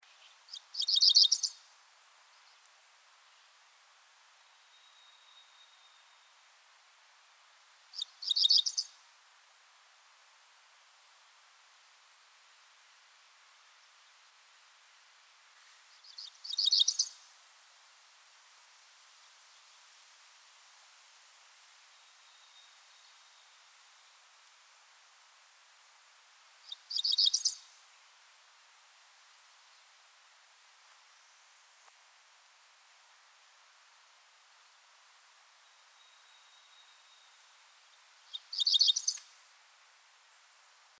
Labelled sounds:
Dickcissel (Spiza americana)
- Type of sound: song
- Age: adult
- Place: Adams Rd area, Murray, Calloway County, Kentucky, United States
- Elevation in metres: 170
- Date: 2018-06-11 13:30
- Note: Editing: High-pass filter, some amplification, noise reduction. Recorder: Olympus WS-822